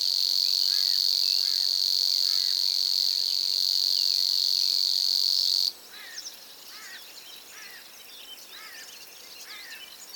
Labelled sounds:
Savi's Warbler (Locustella luscinioides)